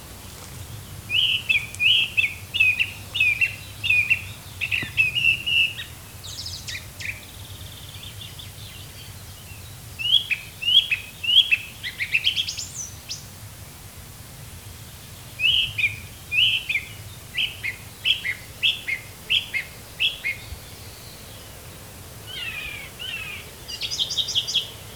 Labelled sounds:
Song Thrush (Turdus philomelos)
- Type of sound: song